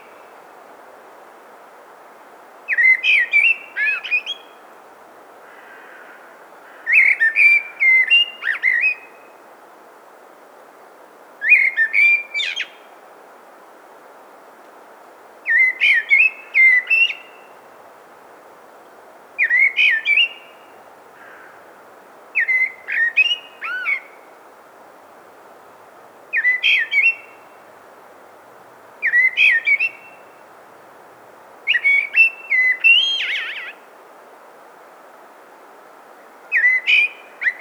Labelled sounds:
Common Blackbird (Turdus merula)
- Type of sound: song